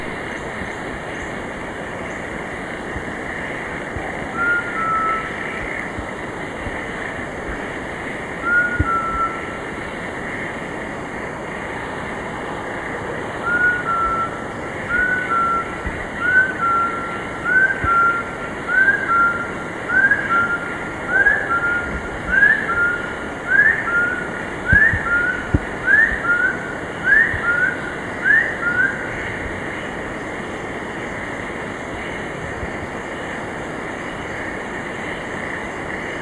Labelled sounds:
Rufous-throated Partridge (Arborophila rufogularis)
- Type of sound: song
- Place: Bach Ma National Park, Vietnam
- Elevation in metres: 1000
- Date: 2000-04-28